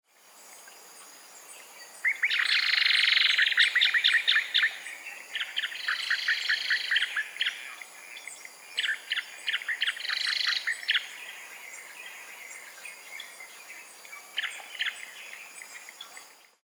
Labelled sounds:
Grauer's Swamp Warbler (Bradypterus graueri)
- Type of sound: call, song
- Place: Mubwindi trail, Ruhija, Bwindi Impenetrable Forest, Uganda
- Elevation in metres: 2200
- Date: 2015-02-27 11:34
- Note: Same individual as in XC239271. Habitat: swamp, primary montane forest